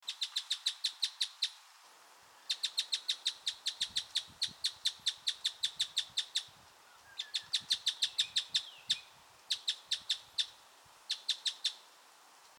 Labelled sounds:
Grey-headed Kingfisher (Halcyon leucocephala)
- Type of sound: call
- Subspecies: leucocephala
- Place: Ecoboma Lodge, Manyara Region, Tanzania
- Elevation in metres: 950
- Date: 2017-11-02 06:15